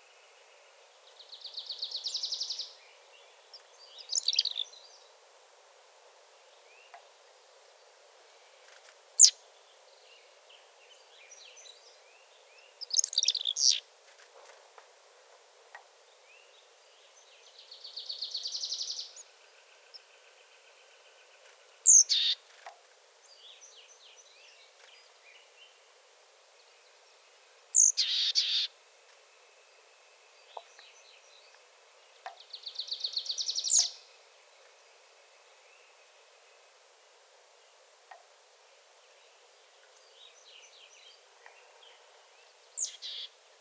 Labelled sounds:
Mexican Chickadee (Poecile sclateri)
- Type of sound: call